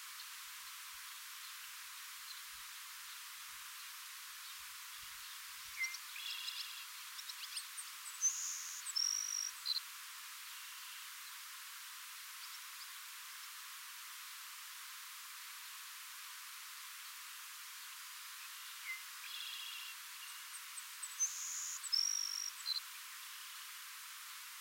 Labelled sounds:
Savannah Sparrow (Passerculus sandwichensis)
- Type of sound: song